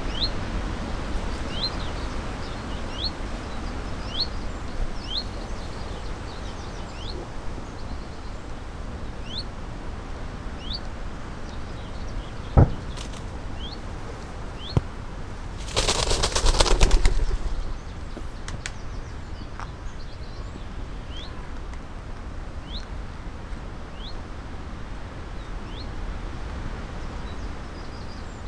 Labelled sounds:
Common Chiffchaff (Phylloscopus collybita)